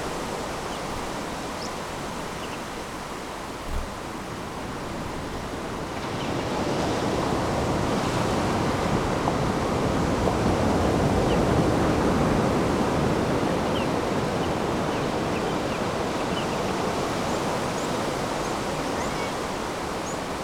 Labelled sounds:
Ruddy Turnstone (Arenaria interpres)
- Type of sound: call